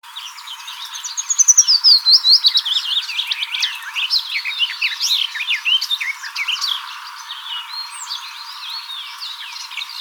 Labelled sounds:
Barred Warbler (Curruca nisoria)
- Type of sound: song
- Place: Novocheboksarsk, gorod Novocheboksarsk, Chuvashia, Russian Federation
- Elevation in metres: 80
- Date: 2014-05-27 10:00